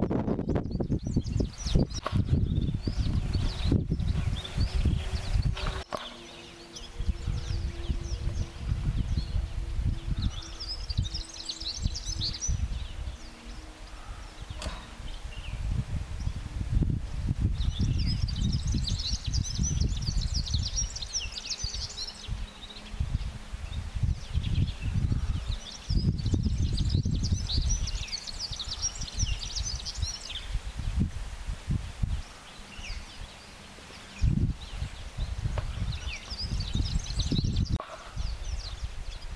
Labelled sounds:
Cape Canary (Serinus canicollis)
- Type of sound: song